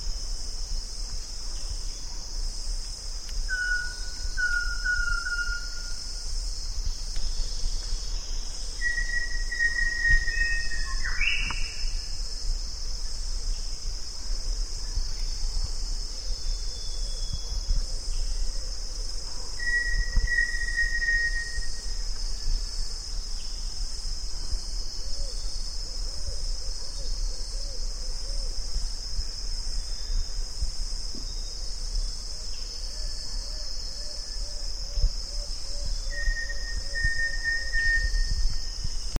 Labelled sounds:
Banded Yellow Robin (Gennaeodryas placens)